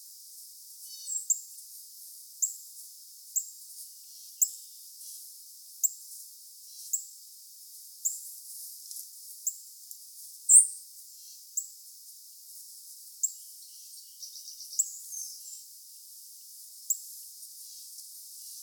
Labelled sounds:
White-throated Sparrow (Zonotrichia albicollis)
- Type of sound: call, pink
- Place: Hawk Rise Sanctuary (near Linden), Union County, New Jersey, United States
- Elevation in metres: 0
- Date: 2021-03-13 07:00